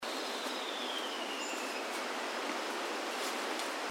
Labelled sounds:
Olivaceous Woodcreeper (Sittasomus griseicapillus)
- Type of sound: song
- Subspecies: griseus
- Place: Rancho Grande, Parque Nacional Henri Pittier, Aragua, Venezuela
- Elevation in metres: 1200
- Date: 2008-01-29 11:20